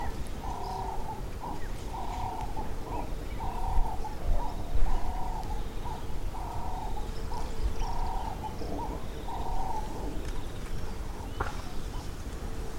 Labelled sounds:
Ring-necked Dove (Streptopelia capicola)
- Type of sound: song
- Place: Lilongwe, Lilongwe, Central Region, Malawi
- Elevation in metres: 1000
- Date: 2014-06-14 09:30